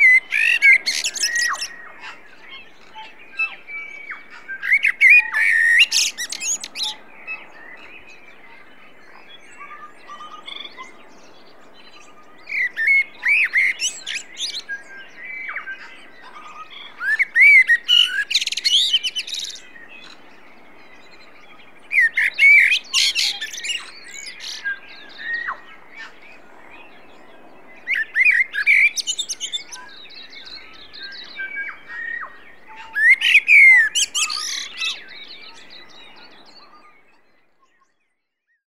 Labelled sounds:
Common Blackbird (Turdus merula)
- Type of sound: song